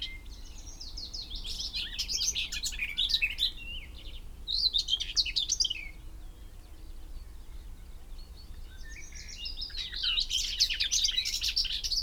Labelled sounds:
Garden Warbler (Sylvia borin)
- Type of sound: song